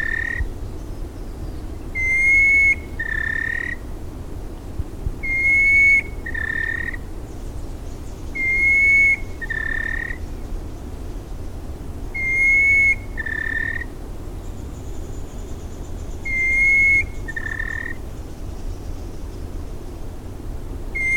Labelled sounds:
Muisca Antpitta (Grallaria rufula)